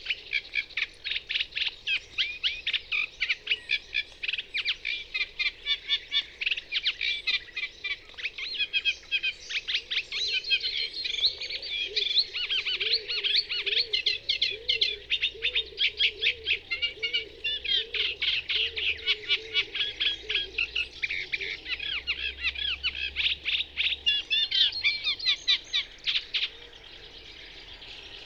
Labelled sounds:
Eurasian Reed Warbler (Acrocephalus scirpaceus)
- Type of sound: song